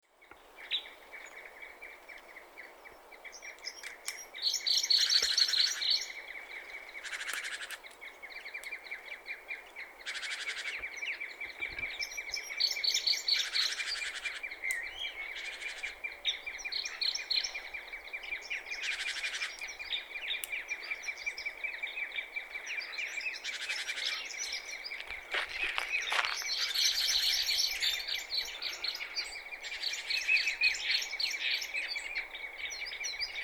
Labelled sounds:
Red Crossbill (Loxia curvirostra)
- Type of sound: call, song
- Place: Gmina Wieczfnia Kościelna (near Cegielnia Lewicka), mławski, mazowieckie, Poland
- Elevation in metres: 160
- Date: 2014-02-12 09:30